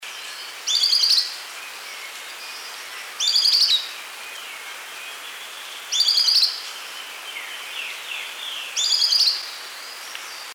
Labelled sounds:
Southern Beardless Tyrannulet (Camptostoma obsoletum)
- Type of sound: dawn song
- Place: Itatiaia National Park. Rio Maromba trail, Brazil
- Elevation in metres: 2400
- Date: 1996-11-02 06:45